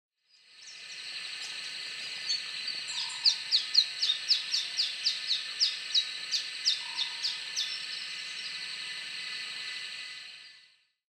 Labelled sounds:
Brown-backed Honeyeater (Ramsayornis modestus)
- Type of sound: song
- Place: Wetherby Rd, Mareeba Shire, Queensland, Australia
- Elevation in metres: 400
- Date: 2020-01-16 09:00